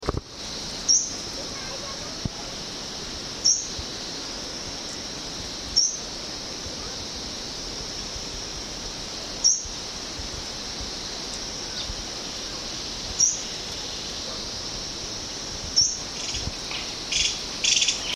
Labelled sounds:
Lesser Shortwing (Brachypteryx leucophris)
- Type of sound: call
- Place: East Pendam, East Sikkim, Sikkim, India
- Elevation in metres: 1800
- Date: 2018-10-25 16:12